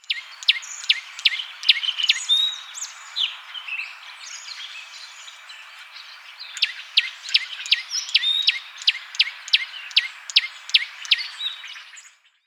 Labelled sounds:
Common Tailorbird (Orthotomus sutorius)
- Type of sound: song
- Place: Tambon Huai Mae Priang, Amphoe Kaeng Krachan, Chang Wat Phetchaburi, Thailand
- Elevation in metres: 220
- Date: 2016-04-13 08:30